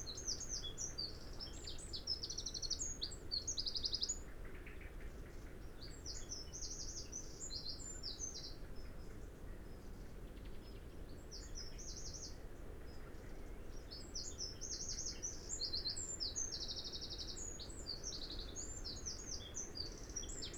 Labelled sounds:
Eurasian Wren (Troglodytes troglodytes)
- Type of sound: song